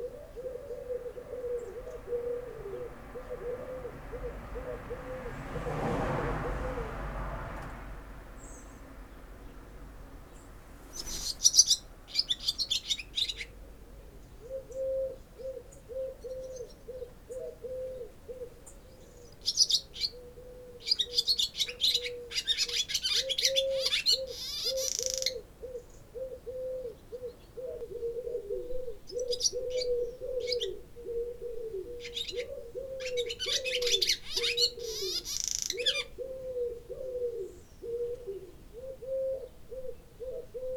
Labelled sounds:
Barn Swallow (Hirundo rustica)
- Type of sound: call